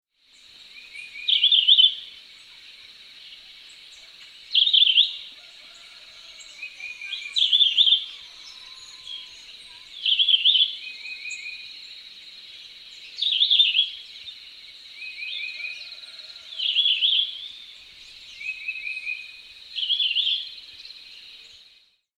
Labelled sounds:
Rufous-naped Greenlet (Pachysylvia semibrunnea)
- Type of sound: song
- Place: RNA Reinita Cielo Azul, San Vicente de Chucurí, Santander, Colombia, 1800m, N
- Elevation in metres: 1800
- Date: 2011-02-01 07:00